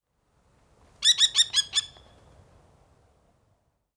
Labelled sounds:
Common Kestrel (Falco tinnunculus)
- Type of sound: alarm call
- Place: Valencia de Don Juan (near Fontanil de los Oteros), León, Castilla y León, Spain
- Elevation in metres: 800
- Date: 2024-02-20 19:50
- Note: A bird that, at dusk, wanted to enter one of the cavities of the church and, when it saw me, did not even land, but flew away and gave this call. One of the birds of the local pair